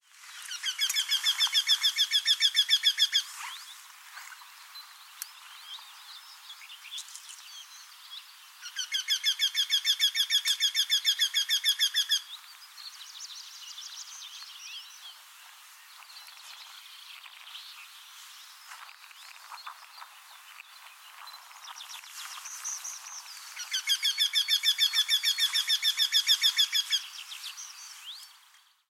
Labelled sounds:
Eurasian Wryneck (Jynx torquilla)
- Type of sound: song
- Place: Undisclosed location near Arnhem, Gelderland (rare and sensitive species), Netherlands
- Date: 2013-05-18
- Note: Recording modified (high-pass filtering, noise removal). Some noise because of wind and public (rare bird)